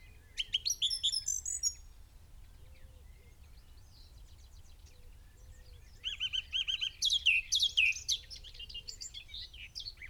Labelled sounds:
Song Thrush (Turdus philomelos)
- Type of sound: song